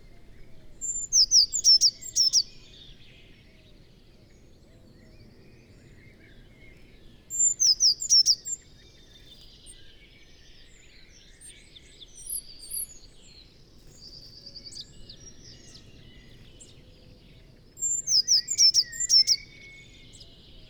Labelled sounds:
Eurasian Blue Tit (Cyanistes caeruleus)
- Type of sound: song